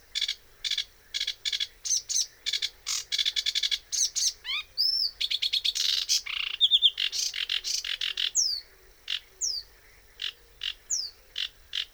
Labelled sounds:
Sedge Warbler (Acrocephalus schoenobaenus)
- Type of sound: song